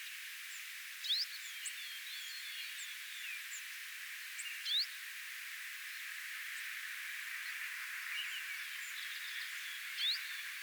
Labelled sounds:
Common Rosefinch (Carpodacus erythrinus)
- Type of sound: call
- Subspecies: grebnitskii
- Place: Baikal Ringing Station, Tankhoy, Irkutsk, Russian Federation
- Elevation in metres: 440
- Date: 2018-05-23 07:19